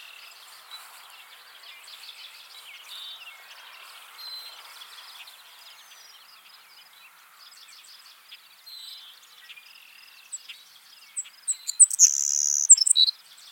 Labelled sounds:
Savannah Sparrow (Passerculus sandwichensis)
- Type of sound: song